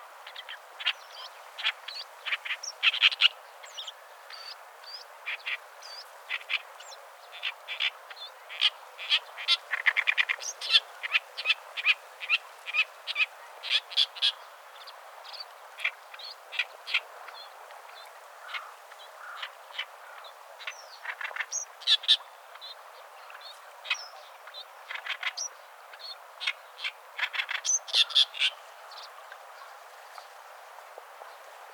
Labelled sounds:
Oriental Reed Warbler (Acrocephalus orientalis)
- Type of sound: song